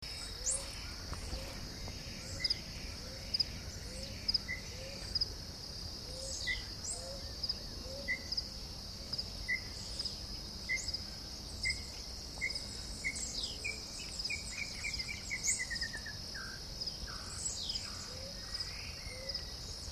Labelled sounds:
Small-billed Tinamou (Crypturellus parvirostris)
- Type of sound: Song
- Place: Dianópolis, Tocantins State, Brazil
- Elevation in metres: 600
- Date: 2008-05-19 18:05